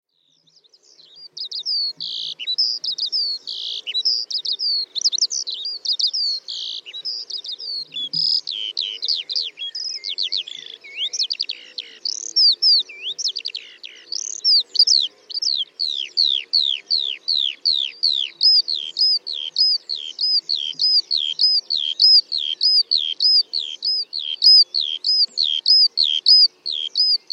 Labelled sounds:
Eurasian Skylark (Alauda arvensis)
- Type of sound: song
- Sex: male
- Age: adult
- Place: Embalse da Fervenza, Brandomil, Zas, Galicia, Spain
- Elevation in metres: 280
- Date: 2023-06-04 11:30